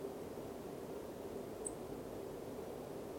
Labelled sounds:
Song Thrush (Turdus philomelos)
- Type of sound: call, flight call, nocturnal flight call
- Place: Filey, North Yorkshire, England, United Kingdom
- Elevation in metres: 50
- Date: 2024-03-30 02:55